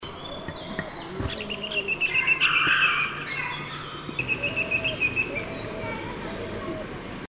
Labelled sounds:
Large Woodshrike (Tephrodornis virgatus)
- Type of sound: call
- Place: Jim Corbett National Park (near Teda), Nainital, Uttarakhand, India
- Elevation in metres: 550
- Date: 2013-05-27 16:00